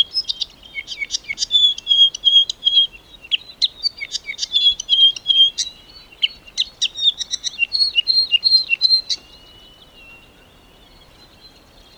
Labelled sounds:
Melodious Lark (Mirafra cheniana)